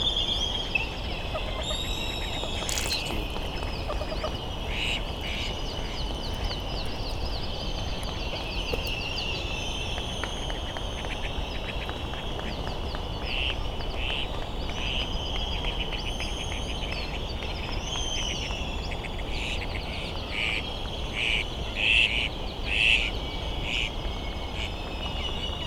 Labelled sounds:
Laysan Duck (Anas laysanensis)
- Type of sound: call